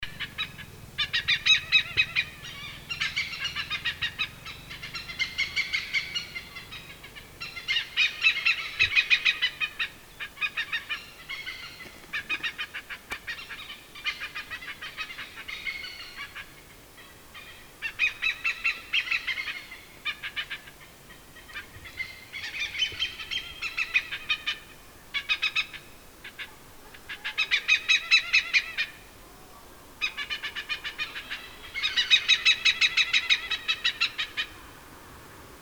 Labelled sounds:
Oriental Pied Hornbill (Anthracoceros albirostris)
- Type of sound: call
- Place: Kiari Kham, Nainital, Uttarakhand, India
- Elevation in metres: 420
- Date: 2015-02-08 15:00